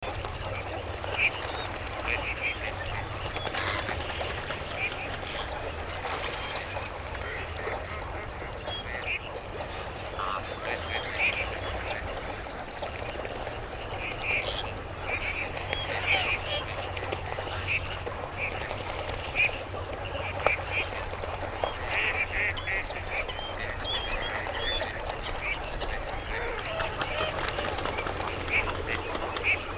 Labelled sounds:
Red-crested Pochard (Netta rufina)
- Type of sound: call
- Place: Arles, Bouches-du-Rhone, Provence-Alpes-Côte d'Azur, France
- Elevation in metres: 0
- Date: 1992-12-14